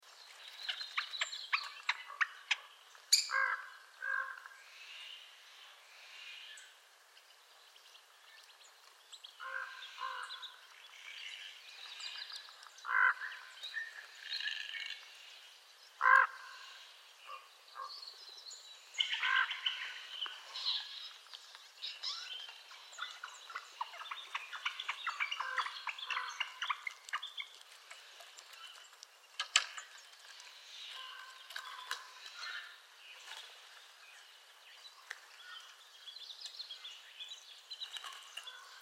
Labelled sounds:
Northern Flicker (Colaptes auratus)
- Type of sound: call, interaction calls
- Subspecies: collaris
- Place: Crest Trail, Chiricahua Mountains, United States
- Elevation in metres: 2500
- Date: 2020-08-14 11:35